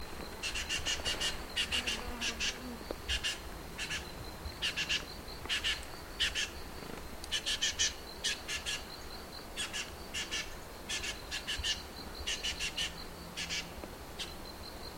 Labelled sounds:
Oak Titmouse (Baeolophus inornatus)
- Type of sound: call
- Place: Millard Canyon Campground, Los Angeles County, California, United States
- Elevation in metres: 550
- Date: 2016-09-24 10:47
- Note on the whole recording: Recorded in a deep canyon with coast and canyon live oaks, willows, bigleaf maple, California bay, California sycamore, and bigcone Douglas-fir. The canyon often has a creek but on this date it was dry. The bird was recorded at distances of 7-10 meters as it moved in the upper canopy above me. Equipment: Sony PCM-M10 recorder and a Sennheiser ME67 microphone. Edits to the file: trimmed at the end